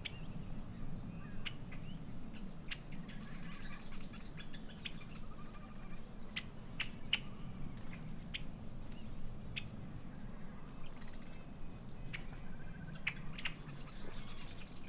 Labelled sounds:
Red-winged Blackbird (Agelaius phoeniceus)